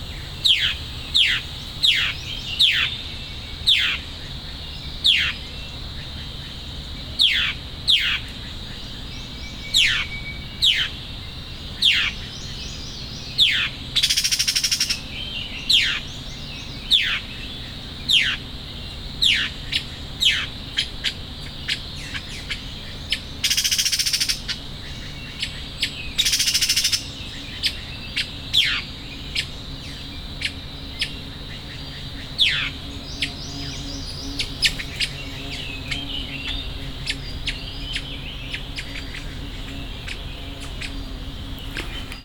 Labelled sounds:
Grey-headed Parrotbill (Psittiparus gularis)